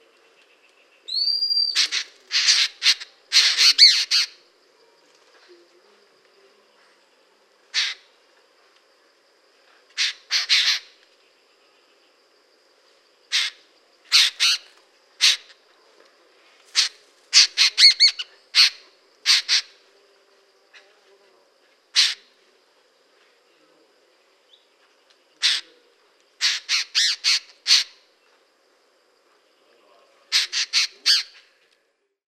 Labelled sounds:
Jungle Babbler (Argya striata)
- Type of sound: call